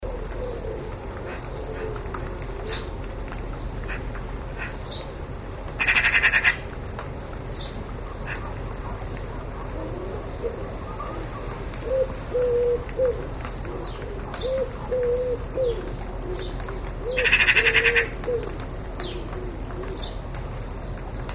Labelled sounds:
Eurasian Magpie (Pica pica)
- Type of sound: call
- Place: Lampertheim, Hessen, Germany
- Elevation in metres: 90
- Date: 2010-07-24